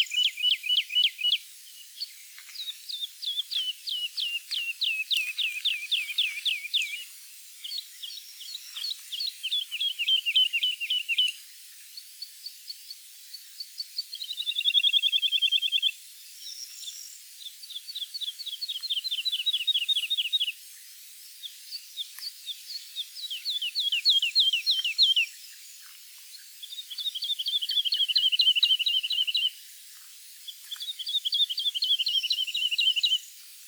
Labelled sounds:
Woodlark (Lullula arborea)
- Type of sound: song